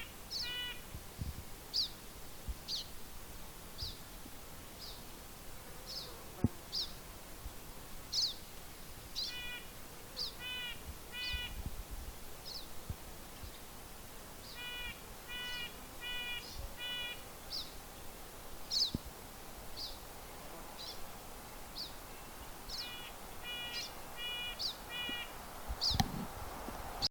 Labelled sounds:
Red-breasted Nuthatch (Sitta canadensis)
- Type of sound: call